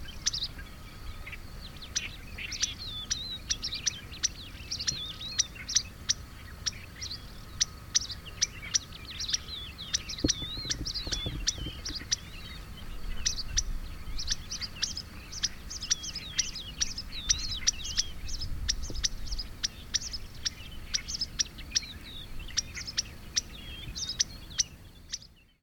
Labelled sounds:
Savi's Warbler (Locustella luscinioides)
- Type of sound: call